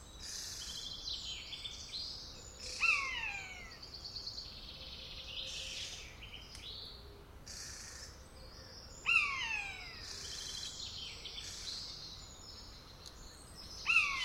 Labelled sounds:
Common Buzzard (Buteo buteo)
- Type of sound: call